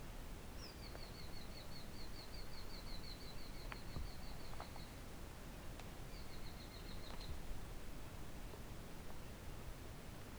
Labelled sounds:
Paramo Tapaculo (Scytalopus opacus)
- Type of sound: call
- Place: Cerro Páramo de Miraflores, Colombia
- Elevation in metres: 3400
- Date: 2024-02-28 06:00